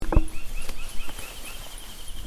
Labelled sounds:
Lineated Woodpecker (Dryocopus lineatus)
- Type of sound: song
- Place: Andes, Heliconia, Antioquia, Colombia
- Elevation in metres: 1900
- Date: 2017-07-02 08:30
- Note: Same male as XC494329, two minutes later